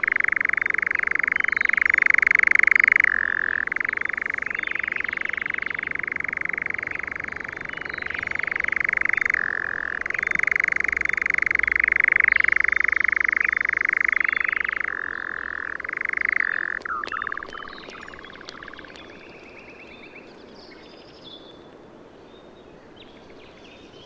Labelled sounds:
European Nightjar (Caprimulgus europaeus)